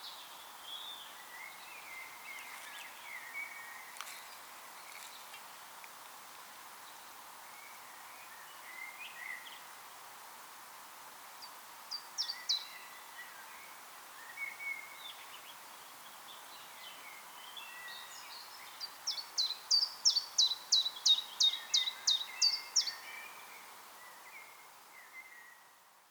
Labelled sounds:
Common Chiffchaff (Phylloscopus collybita)
- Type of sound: song